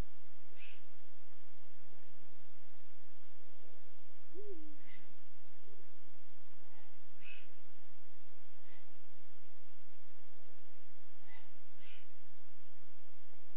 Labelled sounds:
Eurasian Eagle-Owl (Bubo bubo)